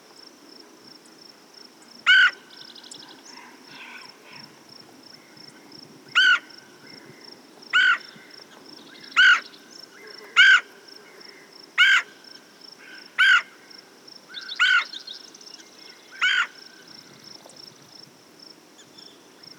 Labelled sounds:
Red-headed Woodpecker (Melanerpes erythrocephalus)